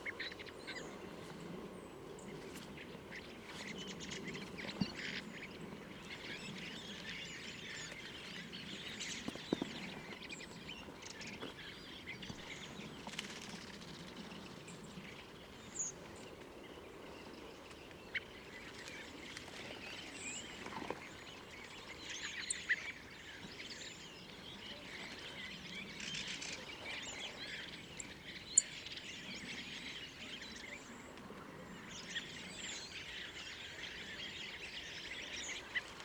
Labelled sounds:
Redwing (Turdus iliacus)